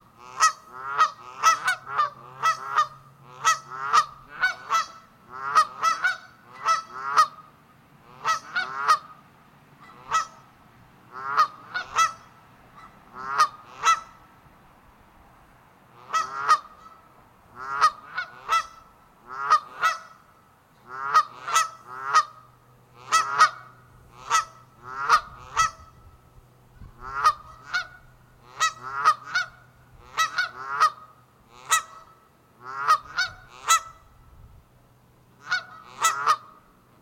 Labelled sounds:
Canada Goose (Branta canadensis)
- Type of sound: call
- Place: Powderhorn Park, Minneapolis, Hennepin, Minnesota, United States
- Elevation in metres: 250
- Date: 2010-09-14 13:53
- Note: large flock of geese feeding on grass in an urban park